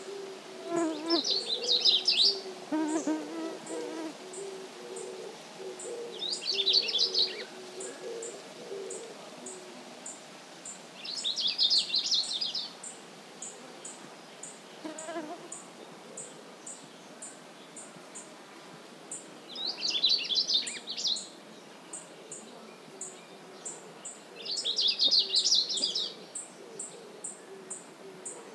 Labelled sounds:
Long-tailed Rosefinch (Carpodacus sibiricus)
- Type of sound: song